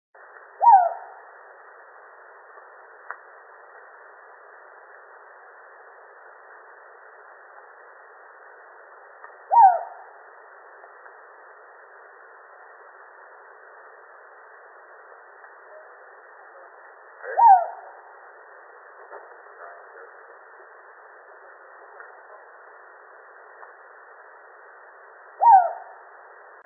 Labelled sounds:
Collared Scops Owl (Otus lettia)
- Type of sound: call
- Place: Ban Krang, Kaengkrachan NP, Thailand
- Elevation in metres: 320
- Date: 2017-11-03 05:30